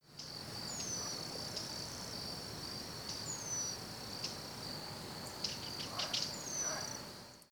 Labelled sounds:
Eurasian Penduline Tit (Remiz pendulinus)
- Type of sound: call
- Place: Yumurtalık Lagünleri Milli Parkı (Halep çamı ormanı), Adana, Turkey
- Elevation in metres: 0
- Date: 2020-12-13 15:10